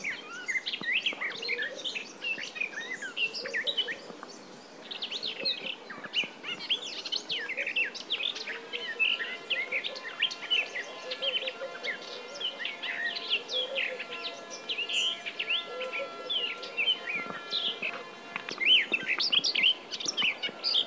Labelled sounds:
Garden Warbler (Sylvia borin)
- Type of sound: song
- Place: Klerksdorp, Southern DC, North West, South Africa
- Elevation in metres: 1300
- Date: 2017-01-20 06:00
- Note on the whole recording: Comes to my garden yearly